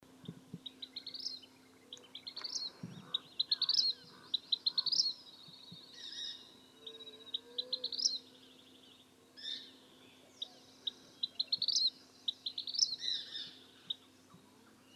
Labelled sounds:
Vermilion Flycatcher (Pyrocephalus obscurus)
- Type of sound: dawn song
- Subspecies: flammeus
- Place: Las Cienegas National Conservation Area (Empire Gulch), Pima County, Arizona, United States
- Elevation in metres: 1400
- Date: 2019-04-09 05:40
- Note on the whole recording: audible wingbeats at 2:49, 4:06, 5:45, and 7:35 (and 7:46?) as the bird changed perches, which were 1-2 m up inside dense, leafless mesquites, moving to the next perched (which were somewhat back and forth) with rapid flight and a few times some rapid short ups and downs in what was otherwise level flight; interval changed at 2:49; bird closest (songs loudest) at 4:53 to 5:45 and 6:56 to the end)